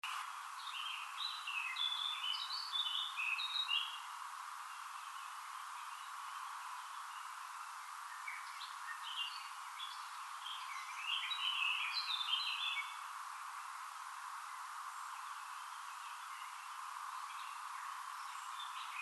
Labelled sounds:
Eurasian Blackcap (Sylvia atricapilla)
- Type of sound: song
- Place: Augsburg, Hugenotten Weg -7brusta.nihol, Germany
- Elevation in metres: 500
- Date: 2016-07-21 05:00
- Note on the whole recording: part1of3--1423_057 -- in mixed forest -- sound was trapped ...(habi IV) ...part 2 is: XC337011 -- part 3 is: XC337012